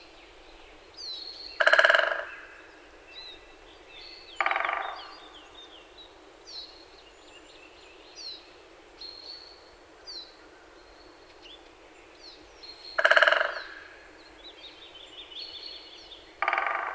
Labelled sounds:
Great Spotted Woodpecker (Dendrocopos major)
- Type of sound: drumming